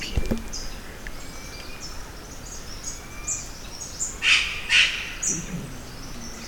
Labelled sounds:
Peregrine Falcon (Falco peregrinus)
- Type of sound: call
- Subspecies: ernesti
- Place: Mt. Balbi, Autonomous Region of Bougainville, Papua New Guinea
- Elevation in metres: 2200
- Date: 2014-05-25 10:30
- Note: Nesting on cliff faces?